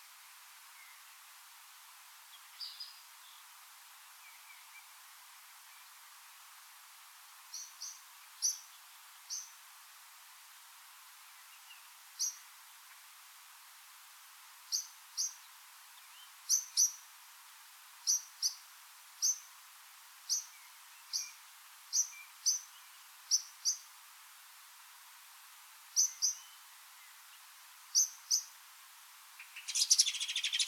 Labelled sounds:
Common Blackbird (Turdus merula)